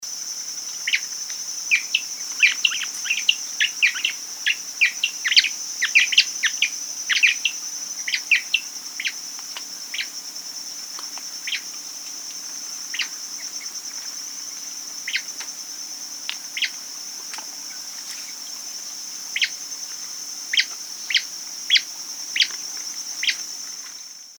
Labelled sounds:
Marsh Antwren (Formicivora acutirostris)
- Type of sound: call, song
- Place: Baía de Guaratuba, SC, Brazil
- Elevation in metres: 10
- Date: 2002-08-28 09:30
- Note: Reed bed ('pirizal'), c.10 km from mouth of bay. Two birds vocalizing but only male seen. After playback of pre-recorded tape